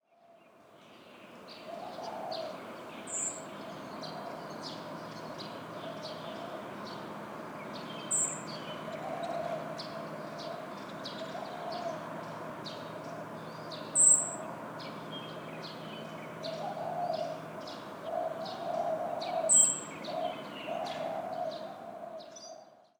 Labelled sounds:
Eyebrowed Thrush (Turdus obscurus)
- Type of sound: call
- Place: Tianlin Community, Shanghai, China
- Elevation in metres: 10
- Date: 2022-12-15 07:10